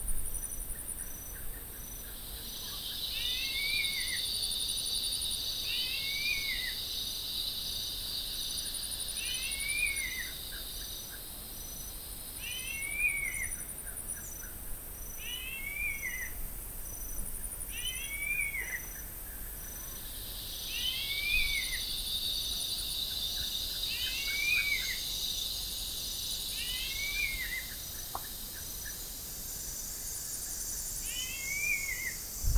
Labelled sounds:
Honeyguide Greenbul (Baeopogon indicator)
- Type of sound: call
- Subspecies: leucurus
- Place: Western Area Forest Reserve, Sierra Leone
- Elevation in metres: 100
- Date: 2022-12-02 09:30